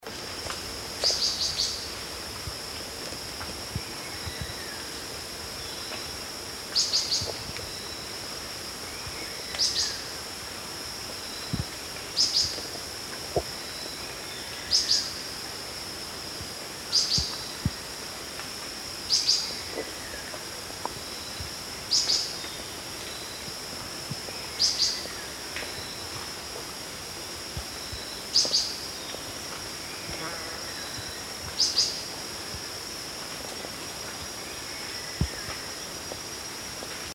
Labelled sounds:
Spot-backed Antbird (Hylophylax naevius)
- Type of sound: call
- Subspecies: theresae
- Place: Napo: Napo Galeras, Ecuador
- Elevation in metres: 1175
- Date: 2005-04-03 15:15
- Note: Seen by Fernando Vacas. I forgot to ask him the sex. Humid primary forest